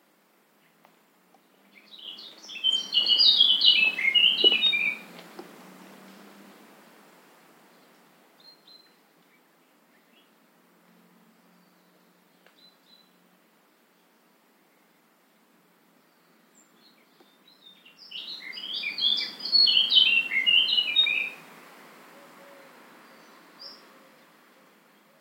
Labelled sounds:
Eurasian Blackcap (Sylvia atricapilla)
- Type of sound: song